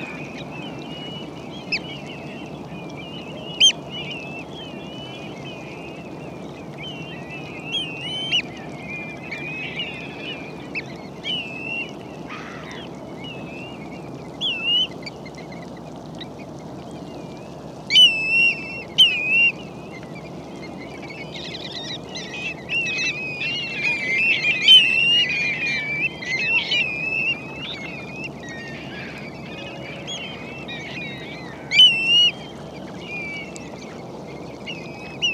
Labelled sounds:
Grey Plover (Pluvialis squatarola)